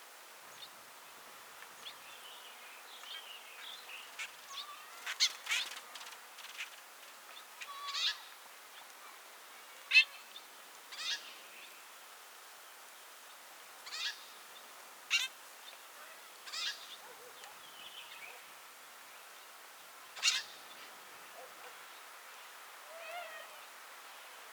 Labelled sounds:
Trumpeter Finch (Bucanetes githagineus)